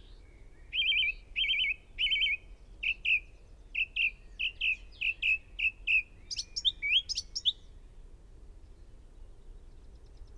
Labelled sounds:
Song Thrush (Turdus philomelos)
- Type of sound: song